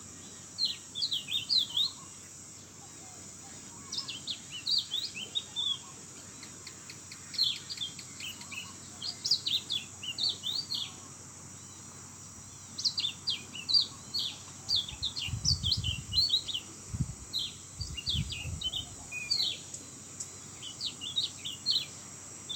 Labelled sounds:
Lemon-bellied Flyrobin (Microeca flavigaster)
- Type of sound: song